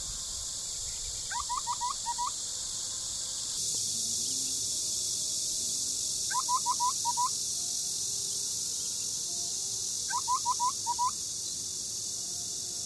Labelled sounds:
Taiwan Scimitar Babbler (Pomatorhinus musicus)
- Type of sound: song